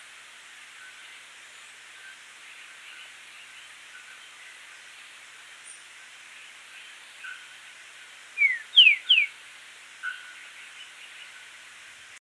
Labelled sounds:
Green-winged Saltator (Saltator similis)